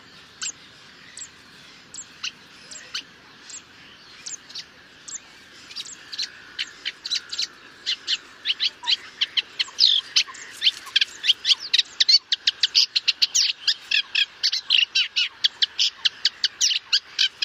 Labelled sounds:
African Reed Warbler (Acrocephalus baeticatus)
- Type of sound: song